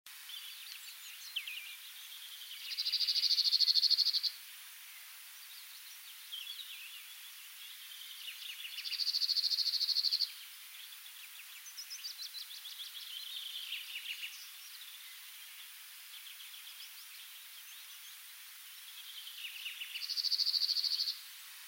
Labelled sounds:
Cirl Bunting (Emberiza cirlus)
- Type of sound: song
- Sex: male
- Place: Weert, Weert, Limburg, Netherlands
- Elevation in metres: 40
- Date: 2018-05-04 11:30
- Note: Adult mannetje zingend vanuit Grove dennen op zandverstuiving. Besloeg een groot gebied, verplaatste zich veelvuldig